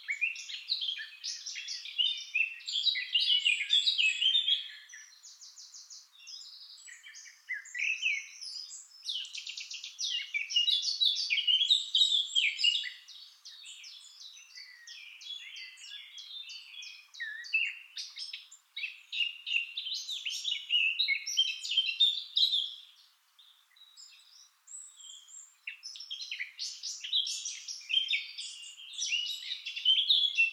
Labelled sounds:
Eurasian Blackcap (Sylvia atricapilla)
- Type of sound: song